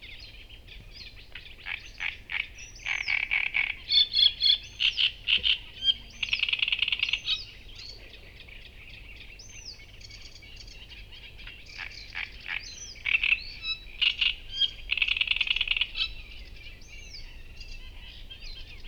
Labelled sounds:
Great Reed Warbler (Acrocephalus arundinaceus)
- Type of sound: song
- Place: Stallviken, Trögden, Uppland, Sweden
- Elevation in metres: 0
- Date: 2023-06-25 01:40